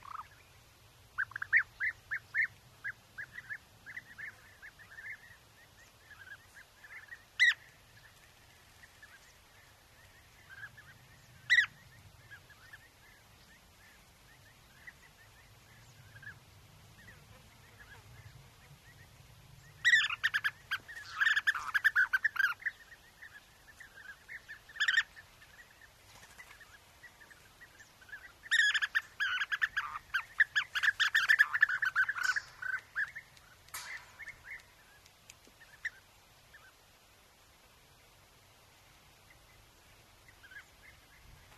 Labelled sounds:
European Bee-eater (Merops apiaster)